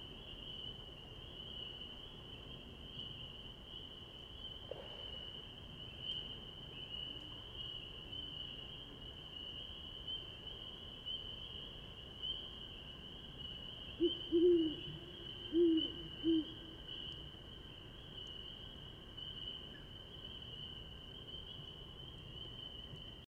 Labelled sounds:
Great Horned Owl (Bubo virginianus)
- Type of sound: song